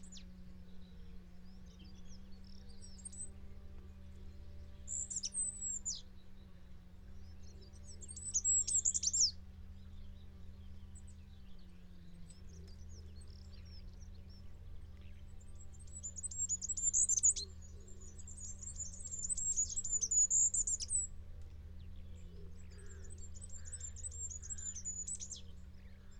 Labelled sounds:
Goldcrest (Regulus regulus)